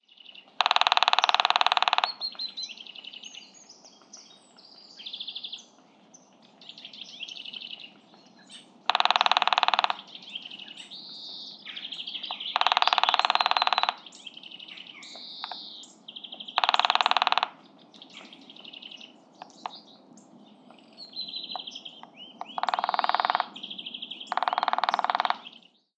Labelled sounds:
Lesser Spotted Woodpecker (Dryobates minor)
- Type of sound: drumming
- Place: Baggböle, Umeå, Västerbottens län, Sweden
- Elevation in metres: 10
- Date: 2022-04-11 07:00